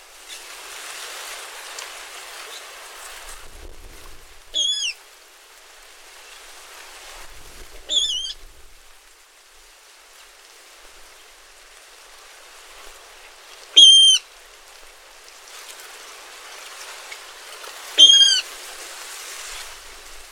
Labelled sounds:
Water Rail (Rallus aquaticus)
- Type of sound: call